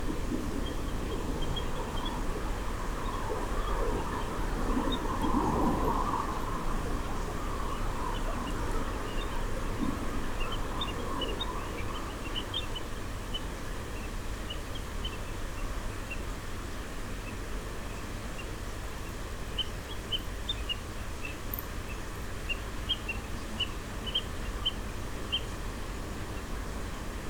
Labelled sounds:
Sanderling (Calidris alba)
- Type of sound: flight call, nocturnal flight call
- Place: Great Britain (near Winchester), Hampshire, England, United Kingdom
- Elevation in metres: 40
- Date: 2020-08-27 01:17